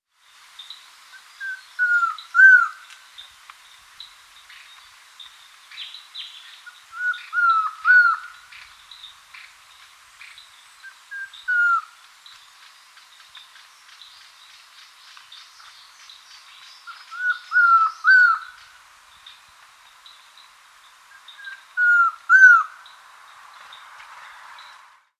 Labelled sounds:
Chestnut-crowned Antpitta (Grallaria ruficapilla)
- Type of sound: song
- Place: Abra Patricia road, San Martín, Peru
- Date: 2008-01-05 08:10
- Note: ID certainty 100%. (Archiv. tape 526 side A track 115 seq. A)